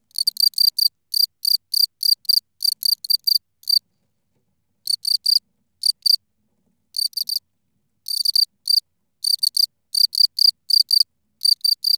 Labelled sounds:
Field Cricket (Gryllus campestris)
- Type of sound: courtship song